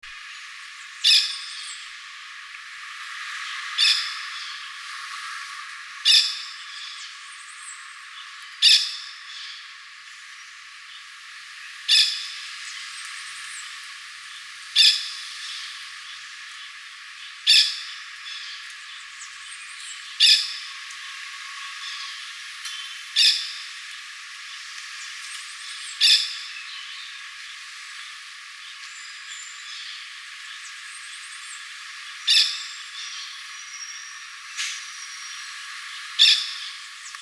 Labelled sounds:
White-winged Parakeet (Brotogeris versicolurus)
- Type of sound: call
- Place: Belém, Belém, Pará, Brazil
- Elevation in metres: 10
- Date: 2019-01-29 14:00